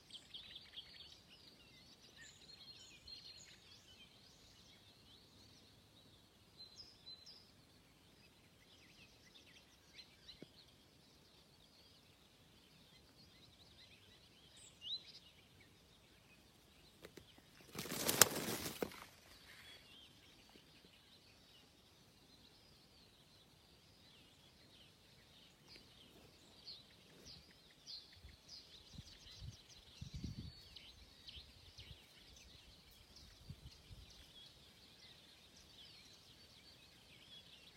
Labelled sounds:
Marsh Warbler (Acrocephalus palustris)
- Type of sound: song